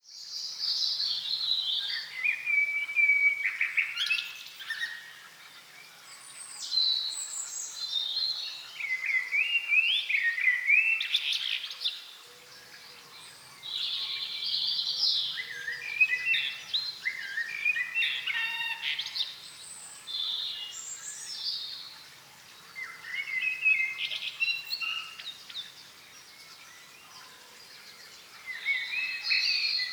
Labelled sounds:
Common Blackbird (Turdus merula)
- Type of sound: song
- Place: Underhill Farm, Peak National Park, Staffordshire, England, United Kingdom
- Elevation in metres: 340
- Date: 2020-03-27 06:00